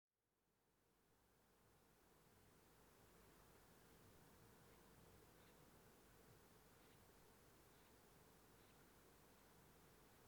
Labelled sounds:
Common Snipe (Gallinago gallinago)
- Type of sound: nocturnal flight call
- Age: adult
- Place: Highland Council, Scotland, United Kingdom
- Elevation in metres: 10
- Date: 2022-01-09 20:27